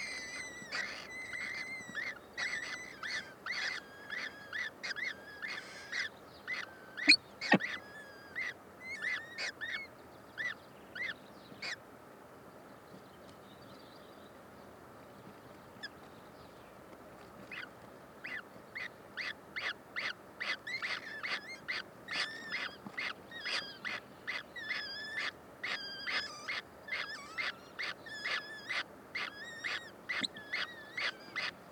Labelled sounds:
Peregrine Falcon (Falco peregrinus)